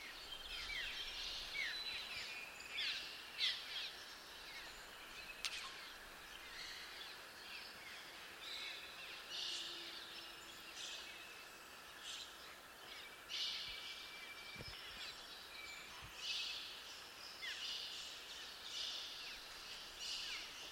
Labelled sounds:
American Cliff Swallow (Petrochelidon pyrrhonota)